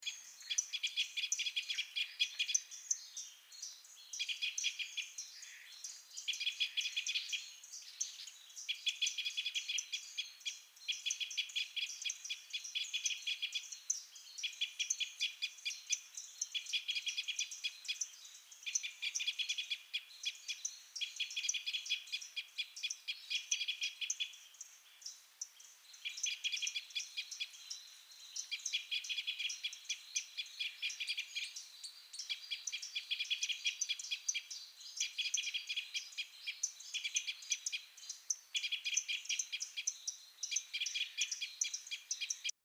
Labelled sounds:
Red Crossbill (Loxia curvirostra)
- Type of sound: call
- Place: Crest Trail, Chiricahua Mountains, United States
- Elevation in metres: 2800
- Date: 2008-07-25
- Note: some type of excitement call; Flys Peak